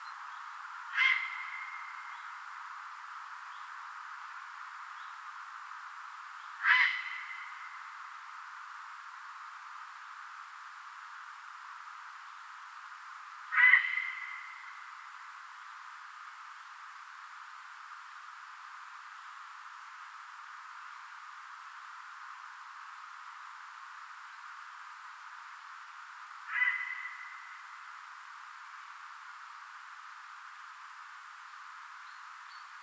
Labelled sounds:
Grey Heron (Ardea cinerea)
- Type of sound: flight call